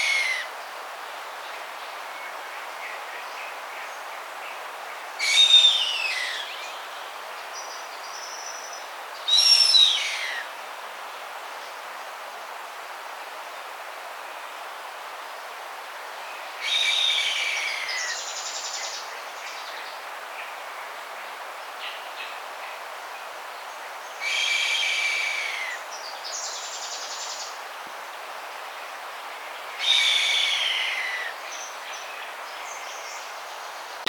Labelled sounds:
Black Sparrowhawk (Accipiter melanoleucus)
- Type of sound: call